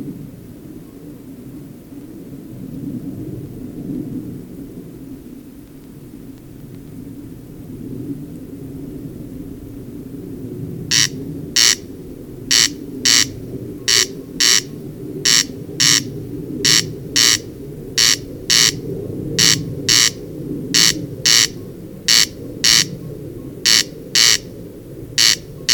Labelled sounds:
Corn Crake (Crex crex)
- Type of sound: song